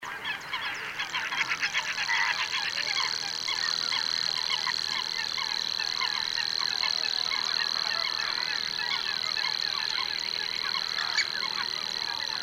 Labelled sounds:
Savi's Warbler (Locustella luscinioides)
- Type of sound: song
- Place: Delta de l'Ebre, El Montsià, Catalunya, Spain
- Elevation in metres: 0
- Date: 2012-04-01 07:00